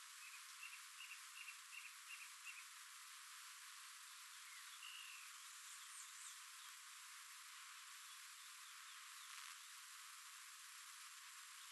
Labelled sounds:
Stripe-chested Antwren (Myrmotherula longicauda)
- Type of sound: song
- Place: Villa Carmen Research Station, Peru
- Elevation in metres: 500
- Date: 2017-11-27 09:00